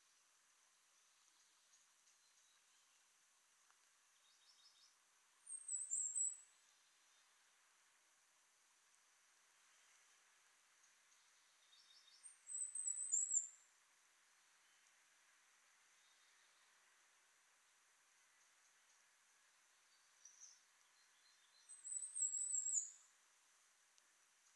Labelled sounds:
Chestnut-crowned Warbler (Phylloscopus castaniceps)